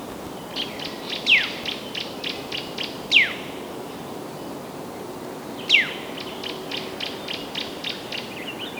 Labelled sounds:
Black-backed Puffback (Dryoscopus cubla)
- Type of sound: call, song
- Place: Highridge (near Nairobi), Westlands, Nairobi County, Kenya
- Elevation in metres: 1700
- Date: 2023-06-08 07:00